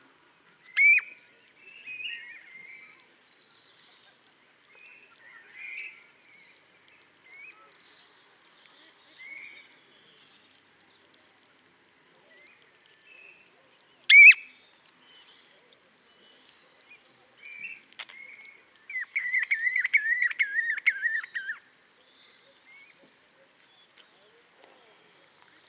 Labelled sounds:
Common Ringed Plover (Charadrius hiaticula)
- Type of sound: alarm call, call, flight call, song
- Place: Dragey-Ronthon, Manche, Normandy, France
- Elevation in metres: 10
- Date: 2019-08-24 22:00